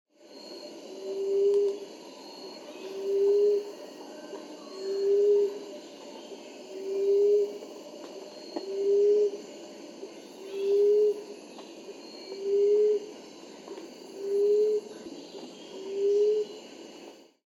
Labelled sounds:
Common Emerald Dove (Chalcophaps indica)